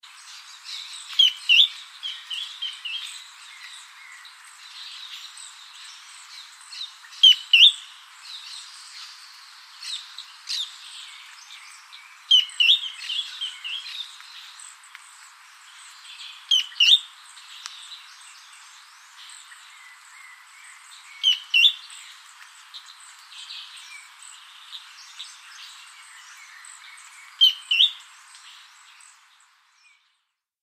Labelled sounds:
Ferruginous Antbird (Drymophila ferruginea)
- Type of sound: song
- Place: Fazenda Angelim, Ubatuba, SP, Brazil
- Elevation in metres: 30
- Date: 2015-10-06 06:20